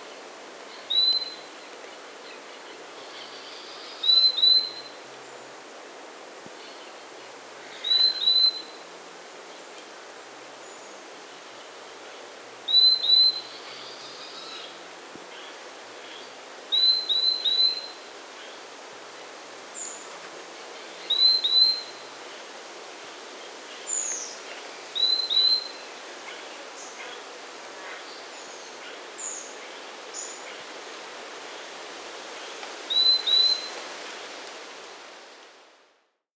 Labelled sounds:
Trinidad Euphonia (Euphonia trinitatis)
- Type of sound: call
- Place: Ecoparque Los Besotes, Valledupar, Cesar, Colombia
- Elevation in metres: 900
- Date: 2018-12-08 07:30